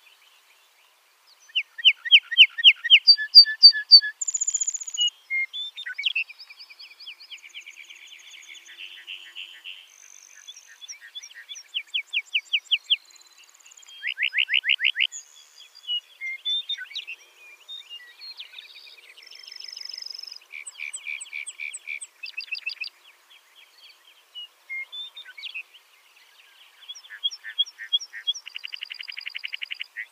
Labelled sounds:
Lark Bunting (Calamospiza melanocorys)
- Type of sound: flight song